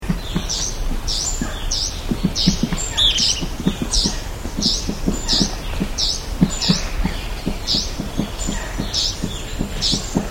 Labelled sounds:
Mountain Wren (Troglodytes solstitialis)
- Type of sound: call
- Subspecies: frater
- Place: Río Achirales, Tariquia, Tarija, Bolivia
- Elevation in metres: 1730
- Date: 1992-10-04
- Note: Certainty: 99%. Early morning